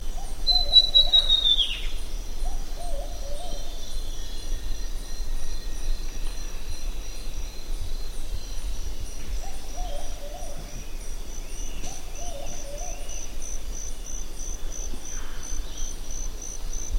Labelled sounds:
Southern Chestnut-tailed Antbird (Sciaphylax hemimelaena)
- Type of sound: song
- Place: Amazonia Lodge, Alto Madre de Dios, Peru
- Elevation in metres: 650
- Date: 2004-12-04 05:45
- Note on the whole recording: one song from female. No playback. Distance to observer: 20 m. Perch height: 0.5 m. Tape counter: 760